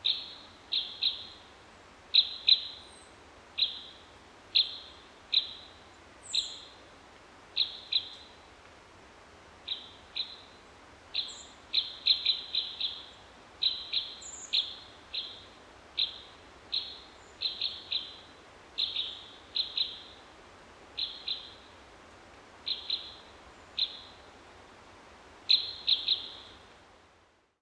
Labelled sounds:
Red Crossbill (Loxia curvirostra)
- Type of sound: flight call